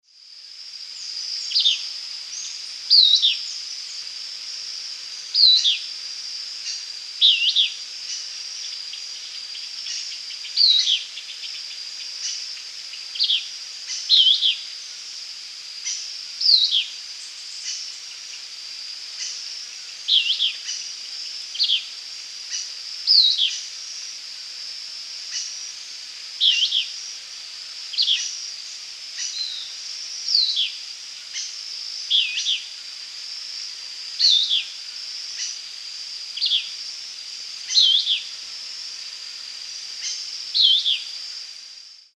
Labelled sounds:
Greenish Elaenia (Myiopagis viridicata)
- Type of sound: song
- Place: Acambuco, Tartagal, Salta, Argentina
- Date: 2005-03-28